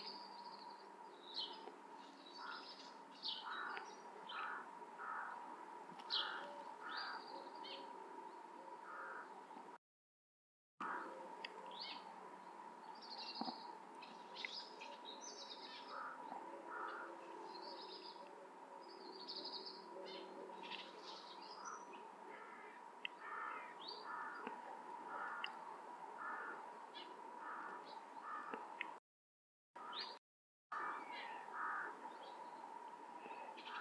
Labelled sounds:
Black Redstart (Phoenicurus ochruros)
- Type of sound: song